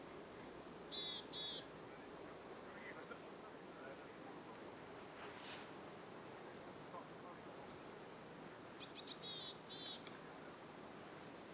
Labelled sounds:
Willow Tit (Poecile montanus)
- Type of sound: call
- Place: Rhoon, Albrandswaard, South Holland, Netherlands
- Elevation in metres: 0
- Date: 2022-09-12 11:59